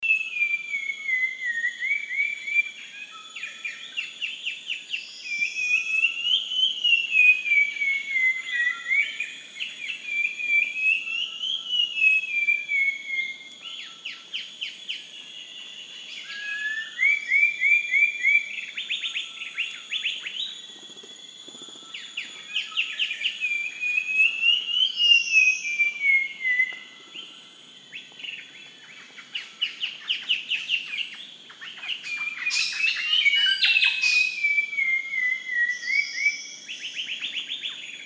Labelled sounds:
Rufous-crowned Babbler (Malacopteron magnum)
- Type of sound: song
- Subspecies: magnum
- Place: Kubah National Park, waterfall trail, Sarawak, Malaysia
- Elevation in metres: 330
- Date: 2014-02-19 07:13
- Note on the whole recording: Probably the same bird as XC196827